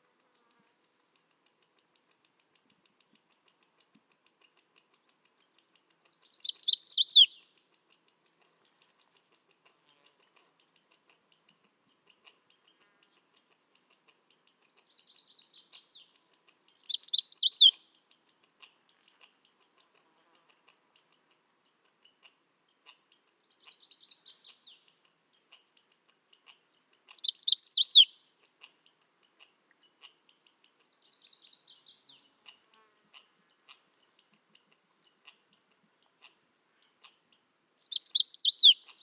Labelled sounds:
Magnolia Warbler (Setophaga magnolia)
- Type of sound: song